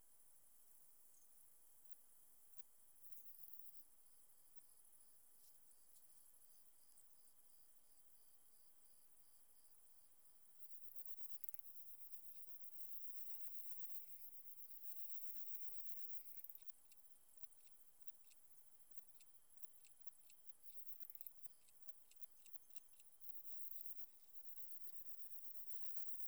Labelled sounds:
Tessellana tessellata
- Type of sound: calling song
- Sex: male
- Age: adult
- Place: (Aragon – Huesca); Pedruel; road verge, 25VII2021 loc 1, Spain
- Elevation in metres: 635
- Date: 2021-07-25 22:27